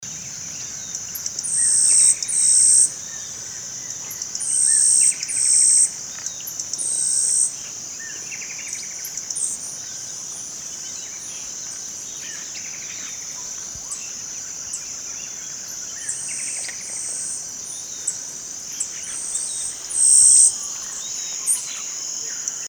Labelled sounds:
Yellow-browed Sparrow (Ammodramus aurifrons)
- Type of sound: song
- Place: Porto Velho, Rondônia, Brazil
- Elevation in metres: 120
- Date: 2013-12-13 06:30